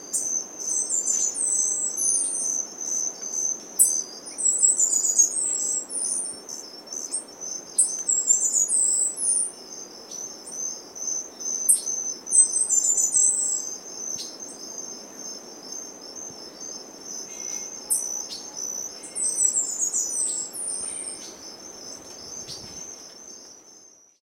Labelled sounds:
Orange-billed Sparrow (Arremon aurantiirostris)